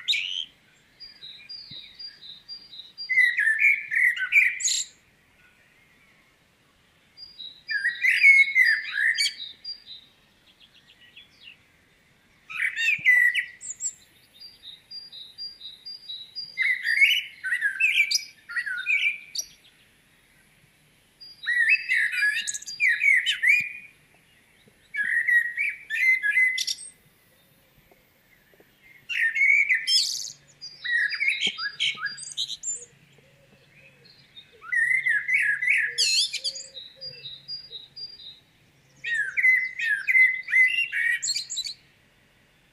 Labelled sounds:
Common Blackbird (Turdus merula)
- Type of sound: song